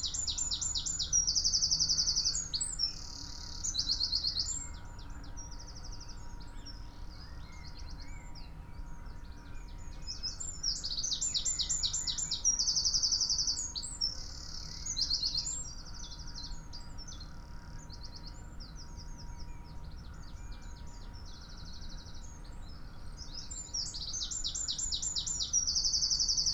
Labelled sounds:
Eurasian Wren (Troglodytes troglodytes)
- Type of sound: song